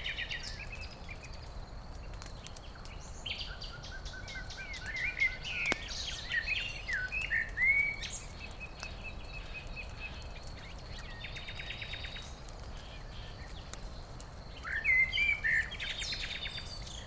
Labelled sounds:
Common Blackbird (Turdus merula)